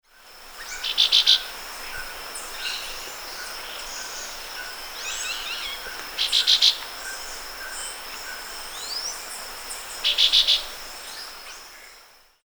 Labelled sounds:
Chestnut-bellied Euphonia (Euphonia pectoralis)
- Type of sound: canto
- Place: RPPN Serra Bonita, Brazil
- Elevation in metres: 865
- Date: 2019-09-02 11:40